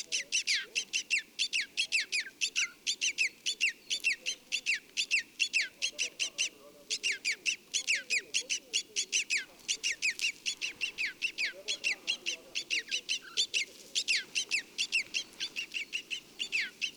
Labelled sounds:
Parrot Crossbill (Loxia pytyopsittacus)
- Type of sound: call